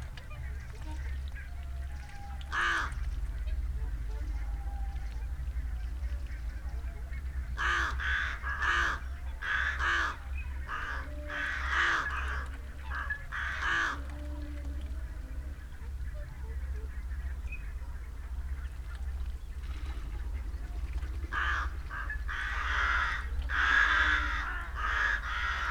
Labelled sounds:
Rook (Corvus frugilegus)